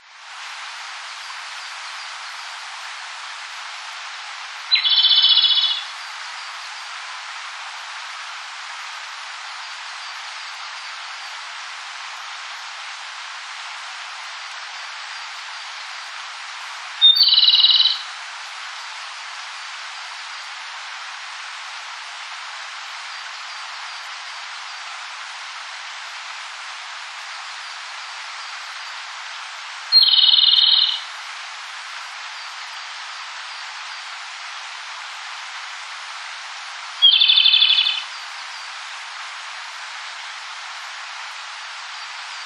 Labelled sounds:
Japanese Robin (Larvivora akahige)
- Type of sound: song
- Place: Shikotan, Russian Federation
- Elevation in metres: 50
- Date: 2013-06-19 19:00